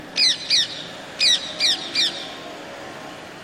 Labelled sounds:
Rose-ringed Parakeet (Psittacula krameri)
- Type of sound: call
- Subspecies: manillensis
- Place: Kothrud, Pune, Maharashtra, India
- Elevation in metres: 600
- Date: 2011-01-18 10:37